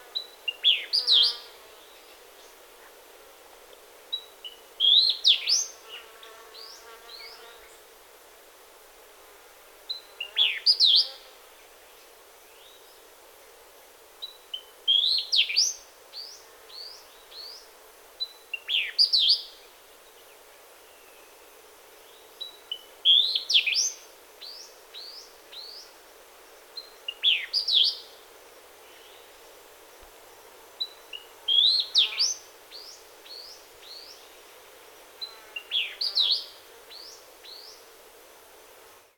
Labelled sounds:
Eastern Bristlebird (Dasyornis brachypterus)